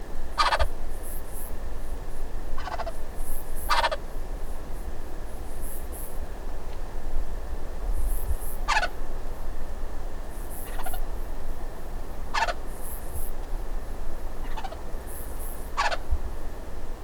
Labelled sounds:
Western Screech Owl (Megascops kennicottii)
- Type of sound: begging call
- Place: Buckhorn Campground, San Gabriel Mountains, Los Angeles County, California, United States
- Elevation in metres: 2000
- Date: 2013-08-06 23:00
- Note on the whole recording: Fledgling begging calls by two young western screech owls. They were calling naturally; I didn't use any playback. Same birds as in XC144456. The birds were calling from a tree along the top of a road cut on the Angeles Crest Highway close to Buckhorn Campground. Trees in the area: white fir, sugar pine, ponderosa pine, Jeffrey pine, live oaks, and incense cedars. Photos. Recording equipment: Marantz PMD670 equipped with a Sennheiser ME67 shotgun microphone. Modifications to the file: The file was nearly 3 minutes long, so I cropped it to a duration of about 1 minute. I didn't make any other changes. Some insects are also audible at high frequencies